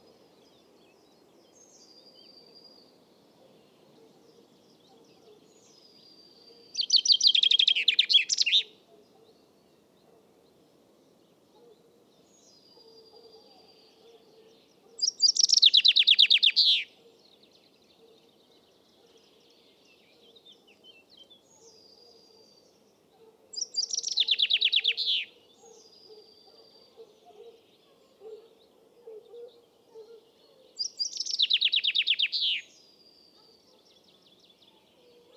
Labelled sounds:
Common Chaffinch (Fringilla coelebs)
- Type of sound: song